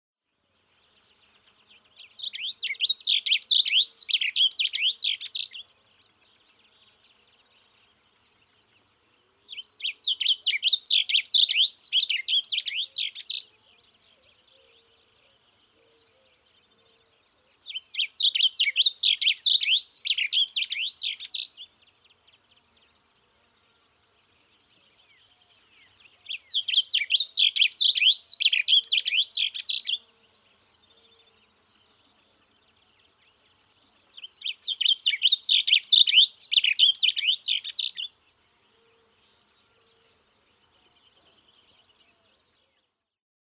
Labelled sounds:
Blue Grosbeak (Passerina caerulea)
- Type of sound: song
- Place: Proctor parking and trailhead, Madera Canyon, Arizona, United States
- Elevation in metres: 1300
- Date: 2012-07-25 07:28